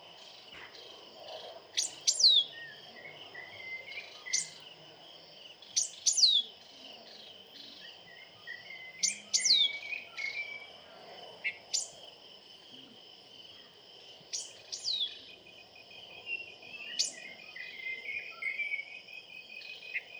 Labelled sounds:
Kurrichane Thrush (Turdus libonyana)
- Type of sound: call